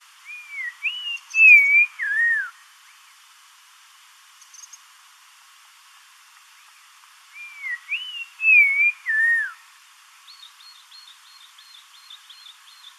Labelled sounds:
Black-crowned Tchagra (Tchagra senegalus)
- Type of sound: song
- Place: Port Alfred, Eastern Cape, South Africa
- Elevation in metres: 0
- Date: 2015-04-25 07:29